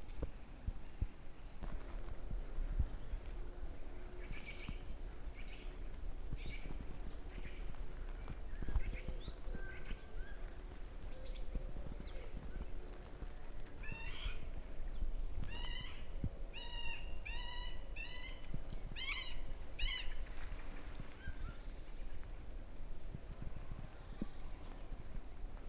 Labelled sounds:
Middle Spotted Woodpecker (Dendrocoptes medius)
- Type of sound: call